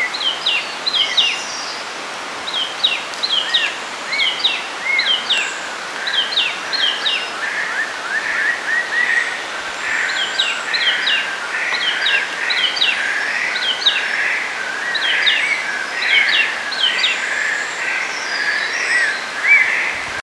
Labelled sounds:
Temminck's Babbler (Pellorneum pyrrogenys)
- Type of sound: song